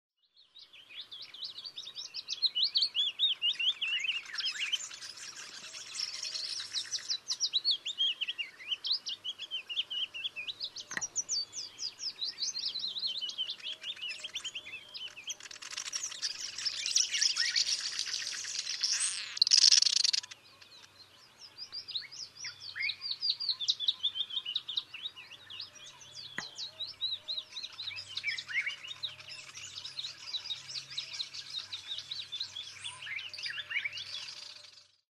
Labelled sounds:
Willow Warbler (Phylloscopus trochilus)
- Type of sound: song
- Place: Mkhuze Game Reserve, Kwazulu-Natal, South Africa
- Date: 2014-11-05 08:00